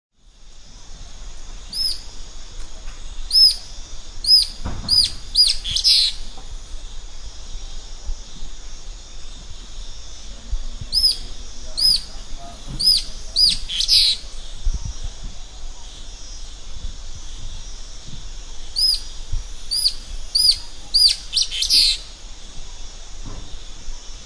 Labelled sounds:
Sulphury Flycatcher (Tyrannopsis sulphurea)
- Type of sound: dawn song
- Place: Pantiacolla Lodge, Manu, Madre de Dios, Peru
- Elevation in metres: 450
- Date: 2010-09-11 05:15